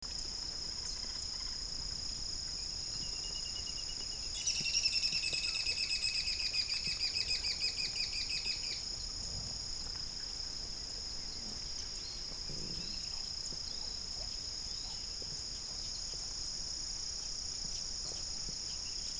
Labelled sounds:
Loggerhead Kingbird (Tyrannus caudifasciatus)
- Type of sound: alarm call
- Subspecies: caudifasciatus
- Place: Cienaga de Zapata, Matanzas, Cuba
- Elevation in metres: 10
- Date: 2014-11-05 08:30
- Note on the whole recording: Unmodified. Scrub and trees near sawgrass swamp. Bird mobbing a Cuban Pygmy Owl